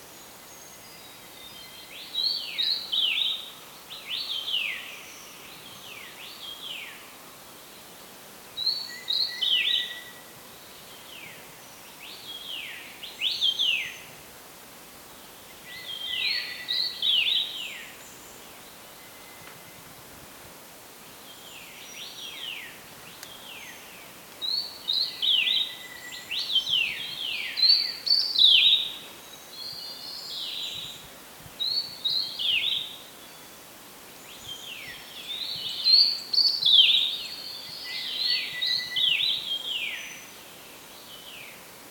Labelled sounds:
Steere's Liocichla (Liocichla steerii)
- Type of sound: song
- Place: Haiduan Township, Taitung County, Taiwan Province, Taiwan
- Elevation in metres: 2200
- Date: 2022-06-23 07:00